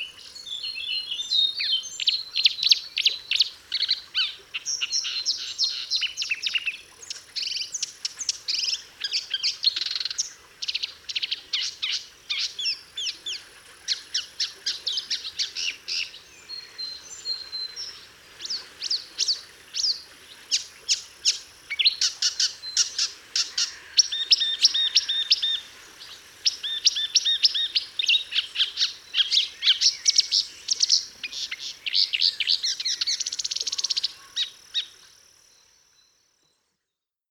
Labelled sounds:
Marsh Warbler (Acrocephalus palustris)
- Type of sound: song